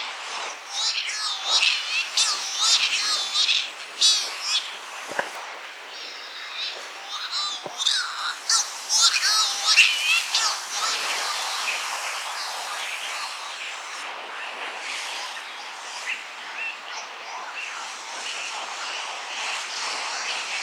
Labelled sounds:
Scopoli's Shearwater (Calonectris diomedea)